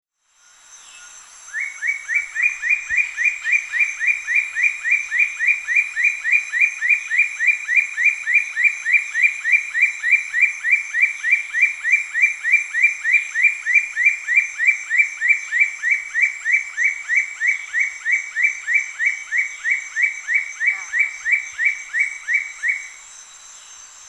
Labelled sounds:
Black-breasted Puffbird (Notharchus pectoralis)
- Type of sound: song
- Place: RNA El Paujil, Santander, Colombia
- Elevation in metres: 310
- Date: 2011-02-02 16:30